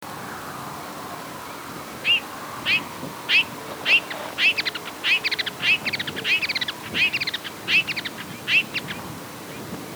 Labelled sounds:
Sharp-tailed Grass Tyrant (Culicivora caudacuta)
- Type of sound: song
- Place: Emas National Park, Goias state, Brazil
- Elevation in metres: 849
- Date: 2009-07-11